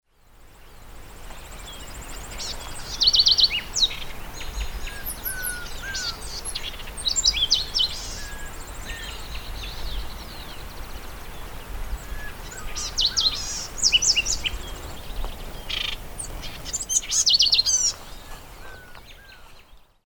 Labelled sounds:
House Wren (Troglodytes aedon)
- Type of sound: song
- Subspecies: albicans
- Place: Loja: 2 km E Cariamanga, Ecuador
- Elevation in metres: 2000